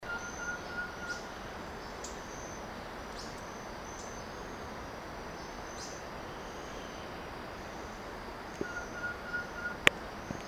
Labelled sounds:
Central American Pygmy Owl (Glaucidium griseiceps)
- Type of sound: call
- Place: Río Santiago Nature Resort, Masica, Atlántida, Honduras
- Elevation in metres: 160
- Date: 2016-02-02 08:00